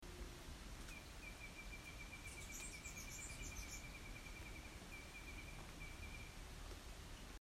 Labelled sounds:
Equatorial Antpitta (Grallaria saturata)
- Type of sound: call
- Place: Laguna del Buey, Colombia
- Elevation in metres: 3200
- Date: 2017-09-30 12:30
- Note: Poco usual llamado largo de reclamo seguido por el mas común canto de 2 o 3 notas. Frecuentemente escuchada en el sendero a la laguna en especial en el puente de el ingreso y en el hotspot de Ramphomicron microrhynchum